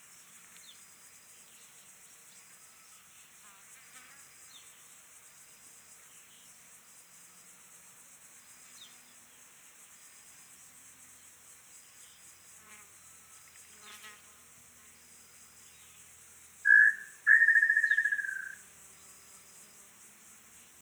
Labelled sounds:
Small-billed Tinamou (Crypturellus parvirostris)
- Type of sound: song